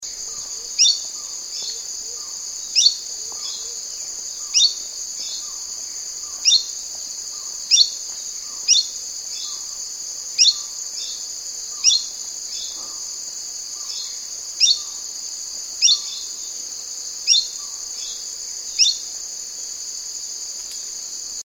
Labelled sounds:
Arafura Fantail (Rhipidura dryas)
- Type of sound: call
- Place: Kisol, Flores, Indonesia
- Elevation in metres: 160
- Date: 2015-06-24 08:30